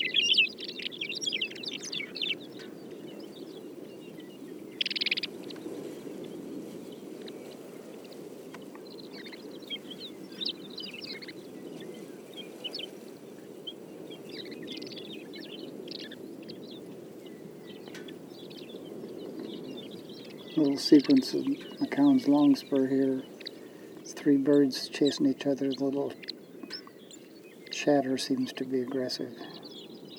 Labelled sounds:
Thick-billed Longspur (Rhynchophanes mccownii)